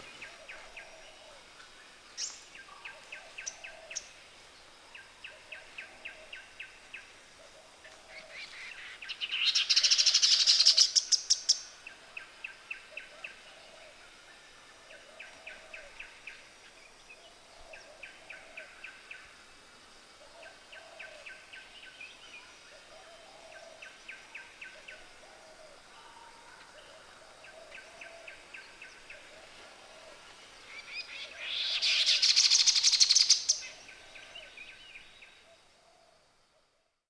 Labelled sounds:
Chestnut-capped Babbler (Timalia pileata)
- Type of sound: call